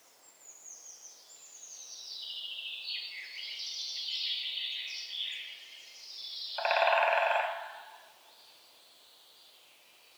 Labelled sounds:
Great Spotted Woodpecker (Dendrocopos major)
- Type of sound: drumming